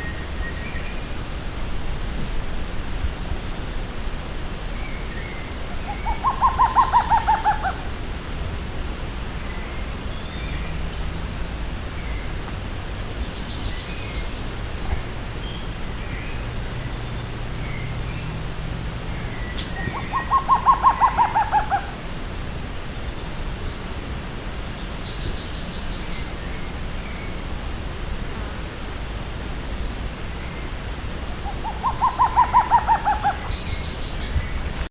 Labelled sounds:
Lattice-tailed Trogon (Trogon clathratus)
- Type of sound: song